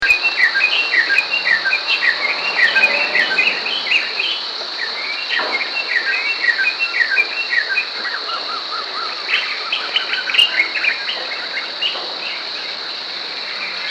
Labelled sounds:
Snowy-crowned Robin-Chat (Cossypha niveicapilla)
- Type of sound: song
- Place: Buhoma1, Bwindi Impenetrable Forest, Uganda
- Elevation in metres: 1481
- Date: 2010-06-14 08:40